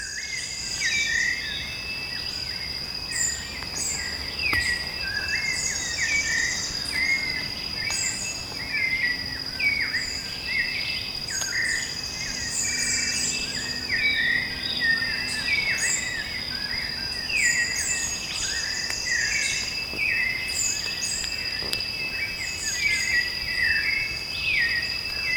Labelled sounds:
White-necked Thrush (Turdus albicollis)
- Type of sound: song
- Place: PP Urugua-i, Misiones, Argentina
- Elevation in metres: 320
- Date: 2018-12-01 09:00